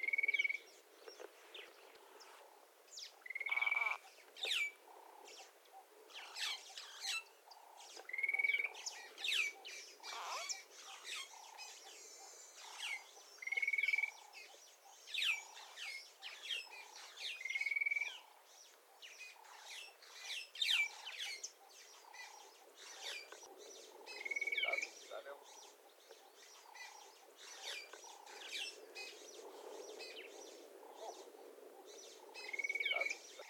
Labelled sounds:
Brubru (Nilaus afer)
- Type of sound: call